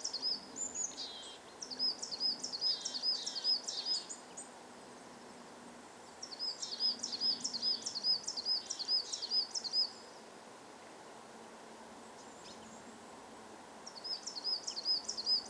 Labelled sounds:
Coal Tit (Periparus ater)